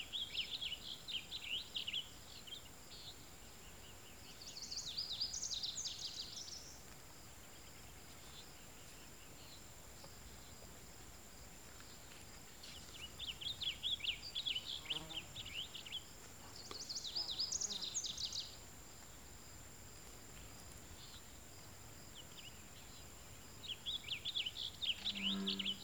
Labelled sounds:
Blue Grosbeak (Passerina caerulea)
- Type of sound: song